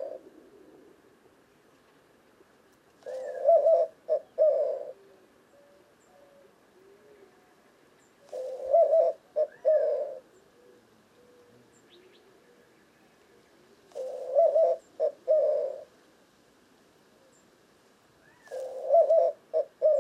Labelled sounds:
White-winged Dove (Zenaida asiatica)